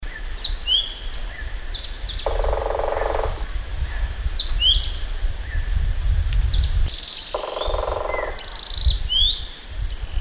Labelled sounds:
Pale-headed Woodpecker (Gecinulus grantia)
- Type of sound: drumming
- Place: Dong Nai, Tân Phú, Đồng Nai, Vietnam
- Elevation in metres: 120
- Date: 2018-03-24 11:30